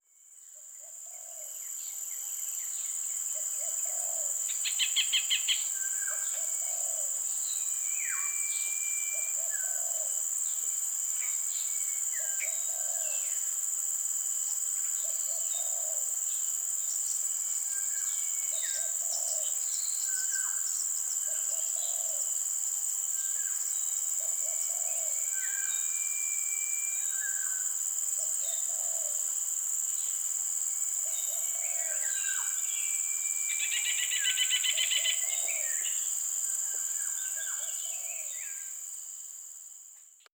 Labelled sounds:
Pied Triller (Lalage nigra)
- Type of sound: song, subsong
- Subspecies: striga
- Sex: male
- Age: adult
- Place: Singapore Kranji Marshes, Singapore
- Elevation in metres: 0
- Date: 2023-04-29 13:30